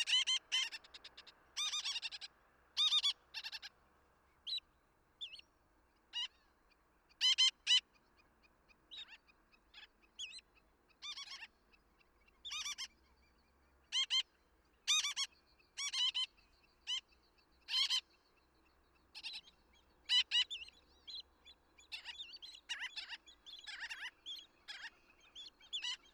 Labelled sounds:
Gull-billed Tern (Gelochelidon nilotica)
- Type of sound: flight call